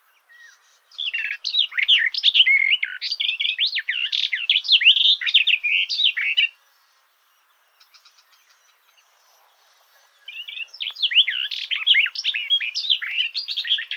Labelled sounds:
Barred Warbler (Curruca nisoria)
- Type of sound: song